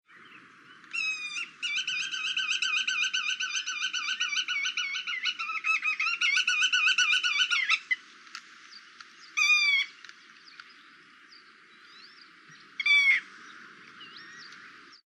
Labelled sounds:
Black-tailed Godwit (Limosa limosa)
- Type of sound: call
- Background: Rietgors)
- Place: Uitkerkse polders, West-Vlaanderen, Belgium
- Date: 2007-03-25 09:35